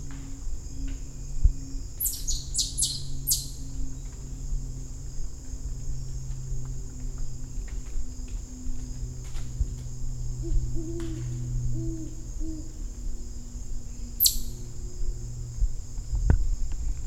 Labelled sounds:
Great Horned Owl (Bubo virginianus)
- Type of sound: call